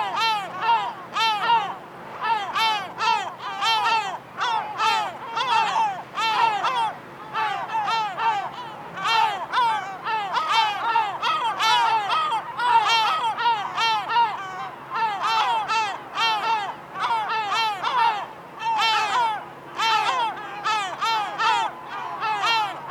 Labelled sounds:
Yellow-legged Gull (Larus michahellis)
- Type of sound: call